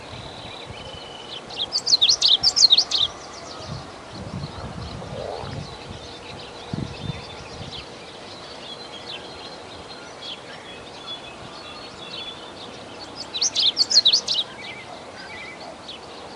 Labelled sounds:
Common Yellowthroat (Geothlypis trichas)
- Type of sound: song
- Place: Laguna de Zacapu, Michoacán, Mexico
- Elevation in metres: 2000
- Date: 2013-05-22 12:53